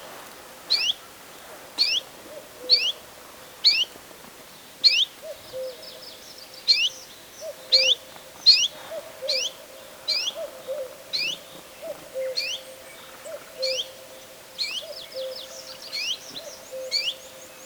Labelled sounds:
Common Chiffchaff (Phylloscopus collybita)
- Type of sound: alarm call